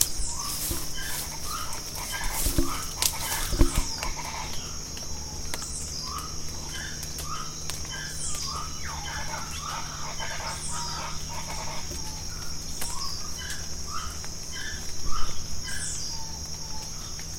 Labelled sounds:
Colombian Chachalaca (Ortalis columbiana)
- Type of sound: song
- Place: Guaduas, Cundinamarca, Colombia
- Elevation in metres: 850
- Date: 2017-02-12 09:30
- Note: A small flock about 5 individuals seen and heard on forest edge of secondary vegetation at canopy . Recording distance was 15 meters